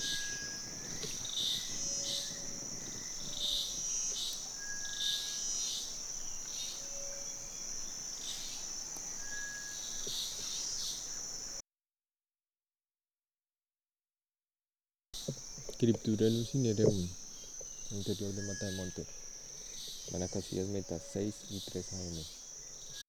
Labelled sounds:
Cinereous Tinamou (Crypturellus cinereus)
- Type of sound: song